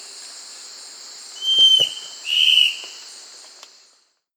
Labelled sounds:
Black-spotted Bare-eye (Phlegopsis nigromaculata)
- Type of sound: song
- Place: Reserva Natural Palmarí, Rio Javarí, AM, Brazil
- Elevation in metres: 80
- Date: 2019-01-19 10:00